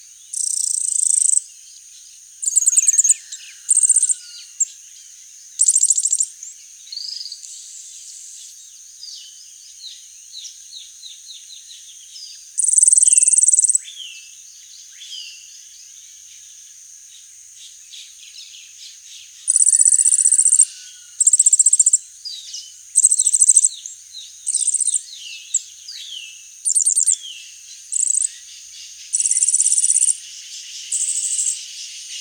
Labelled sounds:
Yellow-faced Grassquit (Tiaris olivaceus)
- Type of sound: song
- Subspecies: pusillus
- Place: Chiquilá, Lázaro Cárdenas Municipality, Quintana Roo, Mexico
- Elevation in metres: 0
- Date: 2018-08-04 07:30